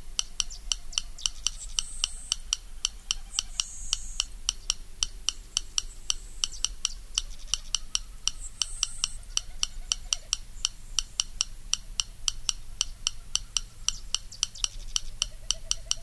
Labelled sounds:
Yellow Rail (Coturnicops noveboracensis)
- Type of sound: song